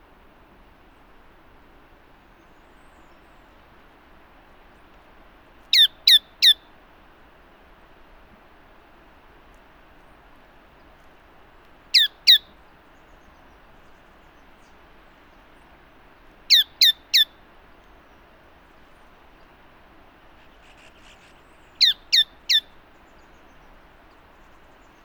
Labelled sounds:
Tschudi's Tapaculo (Scytalopus acutirostris)
- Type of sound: call